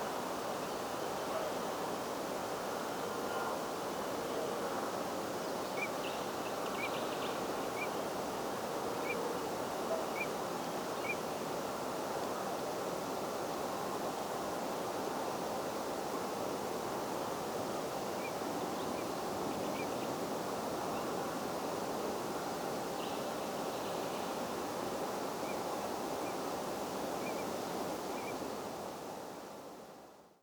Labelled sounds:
Eurasian Teal (Anas crecca)
- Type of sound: nocturnal flight call